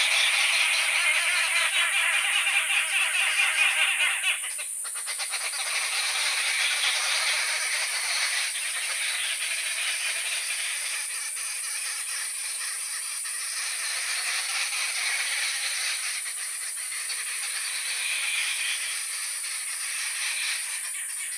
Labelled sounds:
Green Wood Hoopoe (Phoeniculus purpureus)
- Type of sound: call